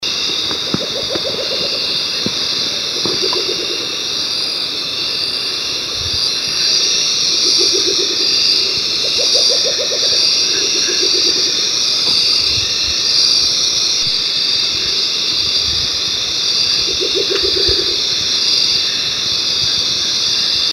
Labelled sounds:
Band-bellied Owl (Pulsatrix melanota)
- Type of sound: duet
- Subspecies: melanota
- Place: Zamora-Chinchipe: 3 km E Paquisha, Ecuador
- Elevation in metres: 980
- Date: 1990-09-23